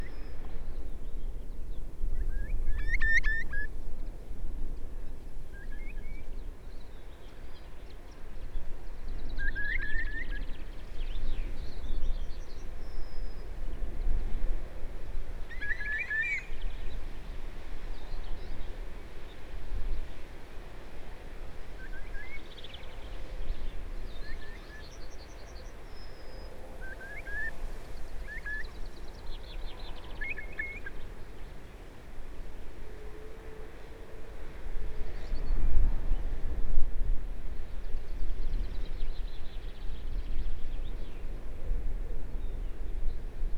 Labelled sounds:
Eurasian Curlew (Numenius arquata)
- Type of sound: alarm call, call
- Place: Ryedale District (near West Heslerton), North Yorkshire, England, United Kingdom
- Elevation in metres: 170
- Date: 2015-06-15 08:49
- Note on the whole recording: Curlew calls ... not filtered ... parabolic ... windblast ... pair chasing a crow off their territory